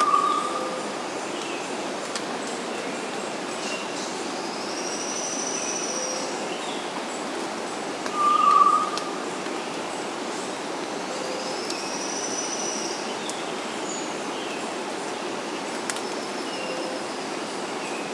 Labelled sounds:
Sharp-tailed Streamcreeper (Lochmias nematura)